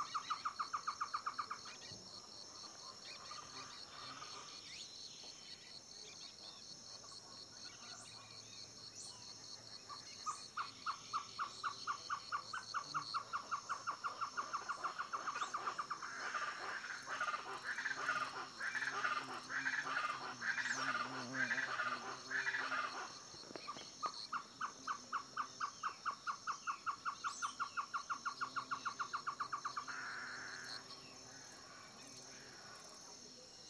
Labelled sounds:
Great Antshrike (Taraba major)
- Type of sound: song